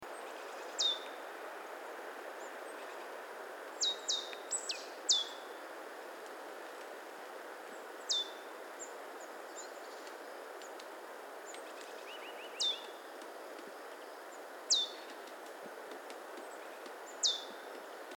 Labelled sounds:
Marsh Tit (Poecile palustris)
- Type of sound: call
- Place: Białowieża (near Budy), Hajnówka County, Podlaskie Voivodeship, Poland
- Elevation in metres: 180
- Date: 2013-04-01 11:53
- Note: Bird not seen, characteristic calls